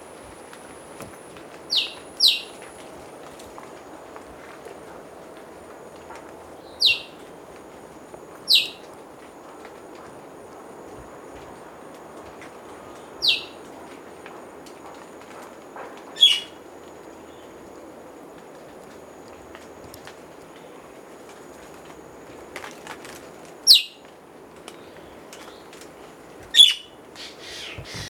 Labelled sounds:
Micronesian Starling (Aplonis opaca)
- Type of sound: call